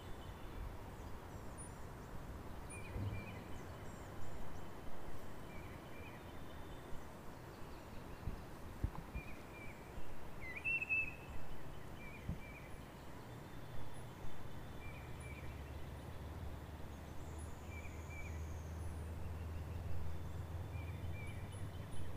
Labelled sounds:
Tufted Titmouse (Baeolophus bicolor)